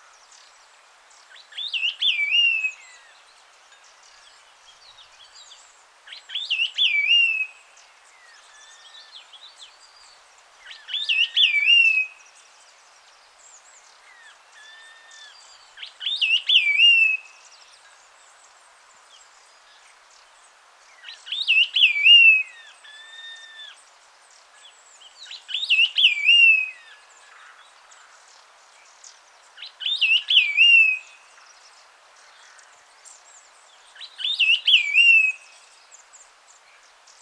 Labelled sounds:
Black-faced Laughingthrush (Trochalopteron affine)